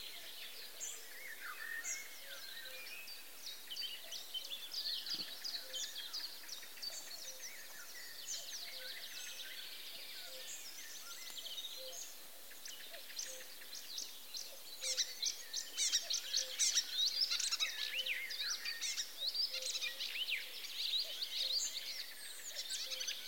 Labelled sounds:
Icterine Warbler (Hippolais icterina)
- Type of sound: song